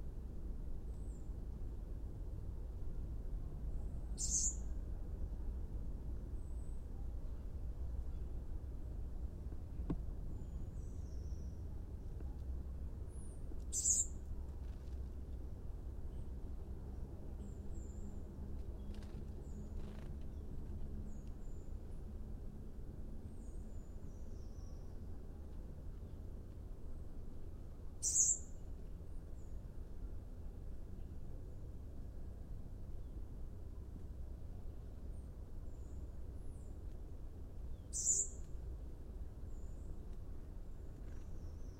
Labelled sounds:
Golden-browed Warbler (Basileuterus belli)
- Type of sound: call